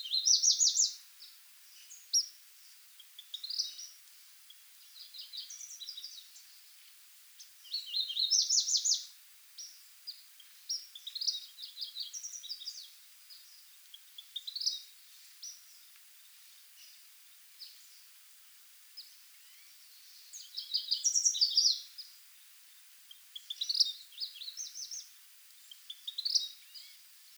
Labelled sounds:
Vermilion Flycatcher (Pyrocephalus obscurus)